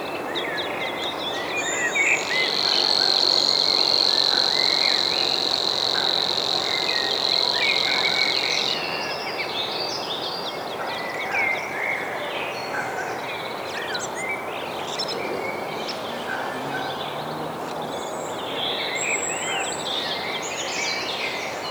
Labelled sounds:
Savi's Warbler (Locustella luscinioides)
- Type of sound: song